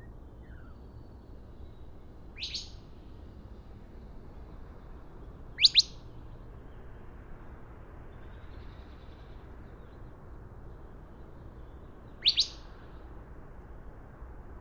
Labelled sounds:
Curve-billed Thrasher (Toxostoma curvirostre)